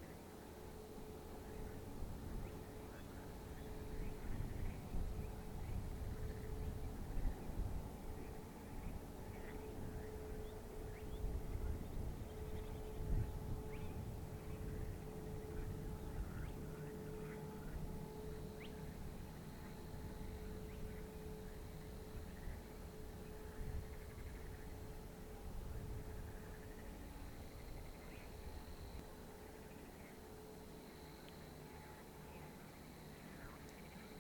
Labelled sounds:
Spotted Crake (Porzana porzana)
- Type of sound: song